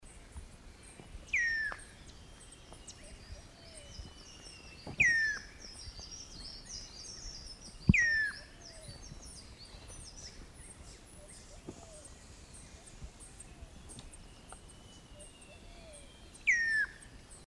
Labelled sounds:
Chestnut-crowned Antpitta (Grallaria ruficapilla)
- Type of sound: call
- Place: 9km ENE Mindo, Pichincha, Ecuador
- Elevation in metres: 2200
- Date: 1997-07-19 06:20
- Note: Natural call (unseen) within 1m of ground in thick Chusquea bamboo